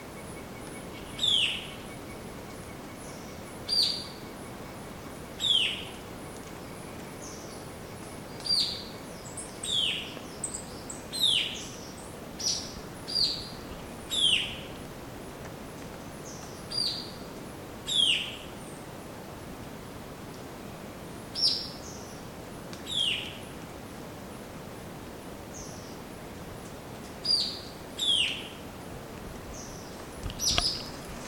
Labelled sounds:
White-capped Tanager (Sericossypha albocristata)
- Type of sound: song
- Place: Vitilia, Fómeque, Cundinamarca, Colombia
- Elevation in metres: 2200
- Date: 2019-07-17 06:05